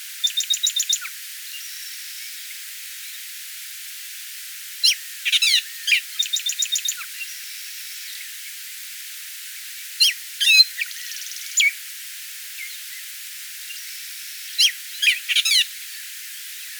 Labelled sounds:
Austral Blackbird (Curaeus curaeus)
- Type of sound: song